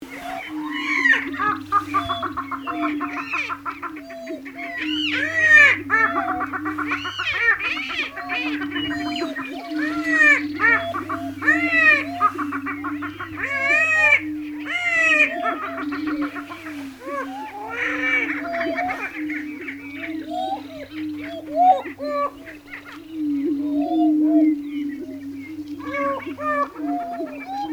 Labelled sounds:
Greater Prairie Chicken (Tympanuchus cupido)
- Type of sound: call, song
- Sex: male
- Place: Calamus Outfitters-Greater Prairie Chicken lek, Loup County, Nebraska, United States
- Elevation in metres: 700
- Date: 2019-04-20 07:00
- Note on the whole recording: About 13 males and 5 females on a lek. Closest male doing various clucking and cackling calls at beginning was about 30ft away and other birds performing other vox are anywhere from 50-150ft away